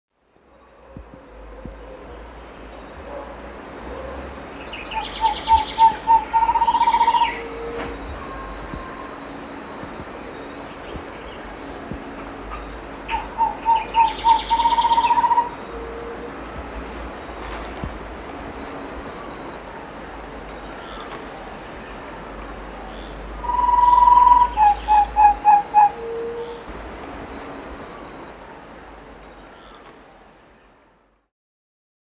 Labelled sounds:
Rufous-and-white Wren (Thryophilus rufalbus)
- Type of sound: song
- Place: Sierra de San Luis, Venezuela
- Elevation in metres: 1500